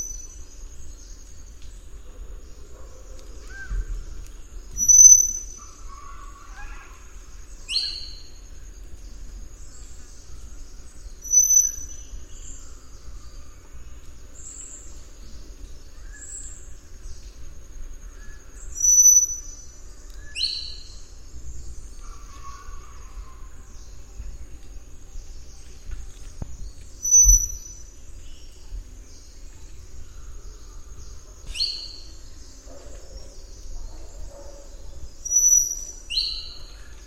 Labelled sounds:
Malabar Whistling Thrush (Myophonus horsfieldii)
- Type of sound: call